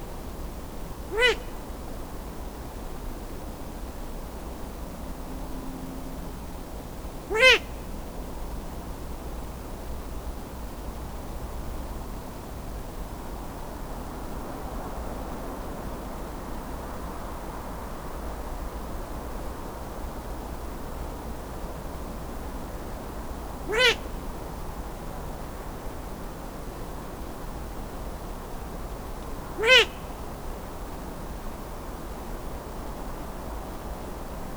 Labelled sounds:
Long-eared Owl (Asio otus)